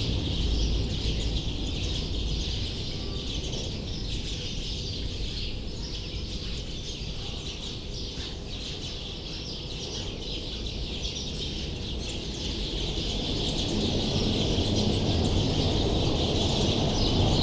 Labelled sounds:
House Sparrow (Passer domesticus)
- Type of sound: song